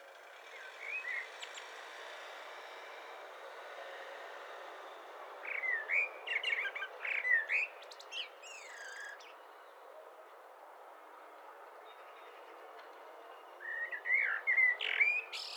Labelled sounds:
Common Blackbird (Turdus merula)
- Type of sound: song